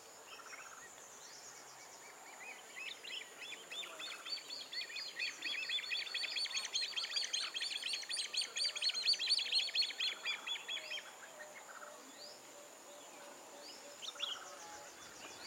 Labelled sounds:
African Pied Hornbill (Lophoceros fasciatus)
- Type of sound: song